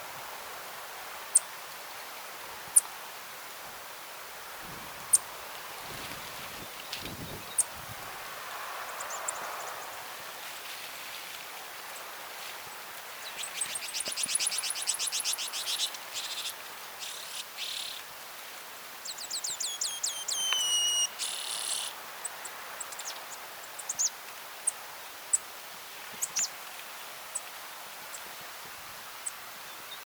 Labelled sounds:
Grassland Yellow Finch (Sicalis luteola)